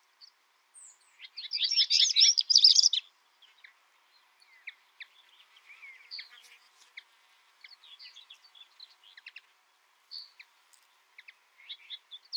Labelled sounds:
European Stonechat (Saxicola rubicola)
- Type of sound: song